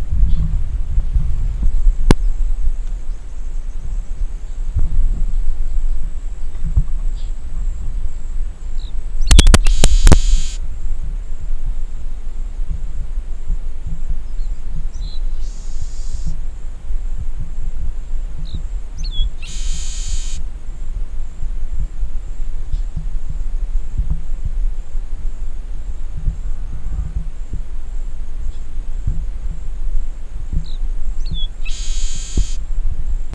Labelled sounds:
Red-breasted Blackbird (Leistes militaris)
- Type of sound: song